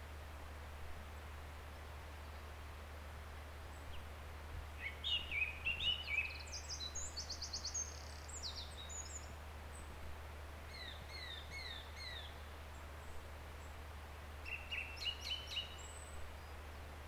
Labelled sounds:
Song Thrush (Turdus philomelos)
- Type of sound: subsong